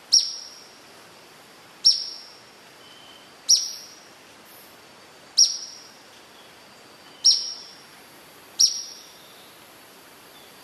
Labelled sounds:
Ornate Flycatcher (Myiotriccus ornatus)
- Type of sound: call